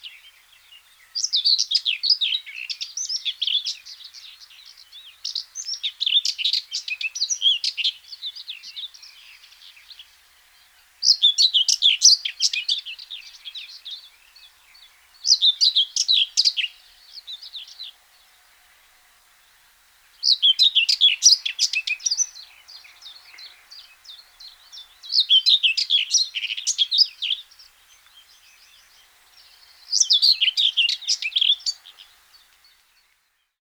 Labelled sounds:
Common Whitethroat (Curruca communis)
- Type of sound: song